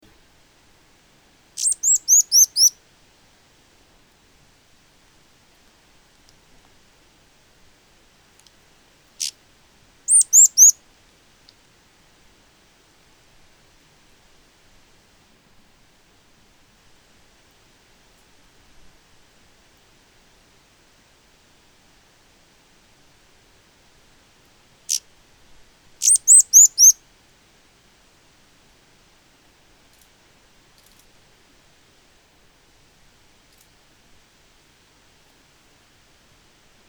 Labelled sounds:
Neblina Metaltail (Metallura odomae)
- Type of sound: call
- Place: San Andres-Jimbura road, Cordillera Las Lagunillas, Zamora-Chinchipe, Ecuador
- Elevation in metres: 3200
- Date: 2012-04-11 10:30
- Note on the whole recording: both single-note burry calls and series of clearer descending notes from a male bird in response to playback, on the edge of elfin forest as it broke out into paramo